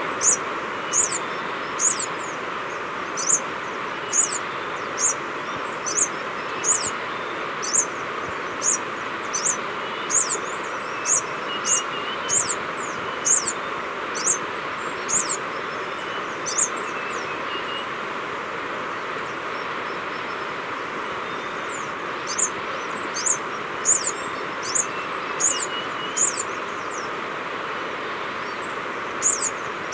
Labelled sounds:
Rufous-chested Tanager (Thlypopsis ornata)
- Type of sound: dawn song